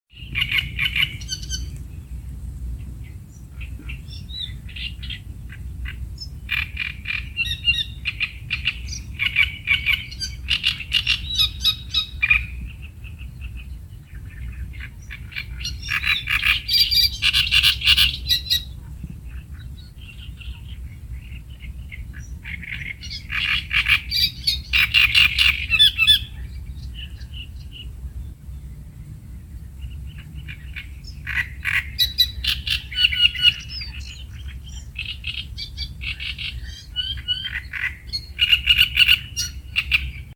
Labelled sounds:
Great Reed Warbler (Acrocephalus arundinaceus)
- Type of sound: song
- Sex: male
- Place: Donji Miholjac, Općina Donji Miholjac, Osječko-baranjska županija, Croatia
- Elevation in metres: 90
- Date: 2021-06-02 07:30